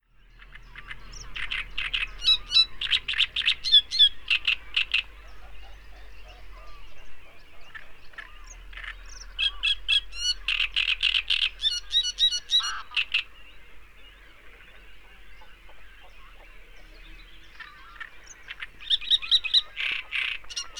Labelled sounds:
Great Reed Warbler (Acrocephalus arundinaceus)
- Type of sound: song
- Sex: male
- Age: adult
- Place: Brændegård Sø, Faaborg-Midtfyn Municipality, Region of Southern Denmark, Denmark
- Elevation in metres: 40
- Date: 2018-05-19 04:30